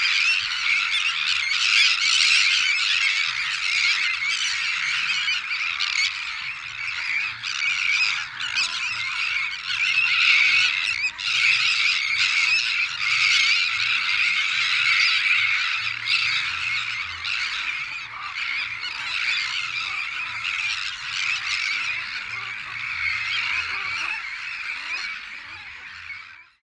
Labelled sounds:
Sandwich Tern (Thalasseus sandvicensis)